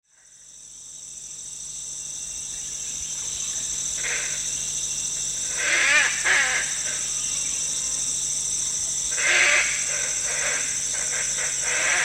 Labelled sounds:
Black Hornbill (Anthracoceros malayanus)
- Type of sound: call
- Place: Danum Valley, Sabah, Borneo, Malaysia
- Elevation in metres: 240